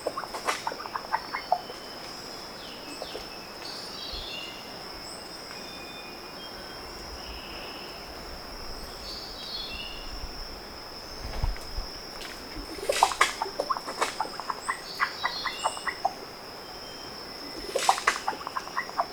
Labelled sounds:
Chestnut-headed Oropendola (Psarocolius wagleri)
- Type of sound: call